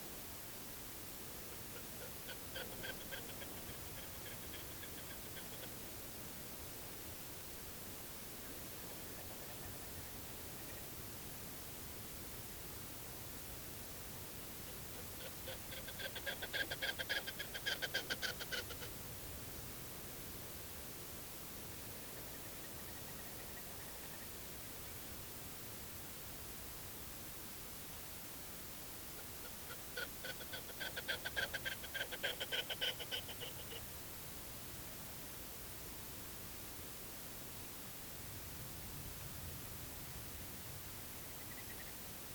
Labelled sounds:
Magellanic Snipe (Gallinago magellanica)